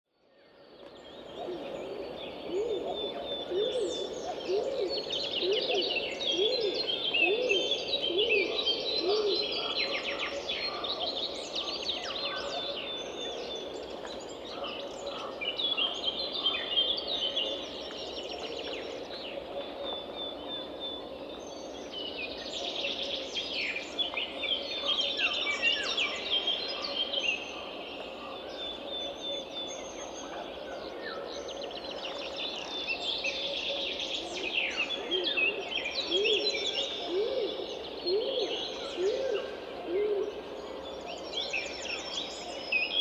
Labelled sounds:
Stock Dove (Columba oenas)
- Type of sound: song
- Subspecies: oenas
- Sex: male
- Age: adult
- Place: Nowa Dęba, tarnobrzeski, Podkarpackie, Poland
- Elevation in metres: 180
- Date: 2022-06-06 06:00